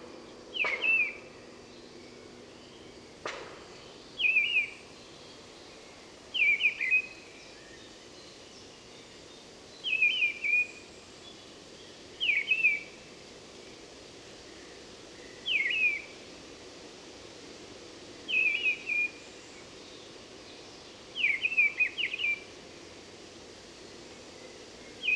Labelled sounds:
Mistle Thrush (Turdus viscivorus)
- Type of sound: song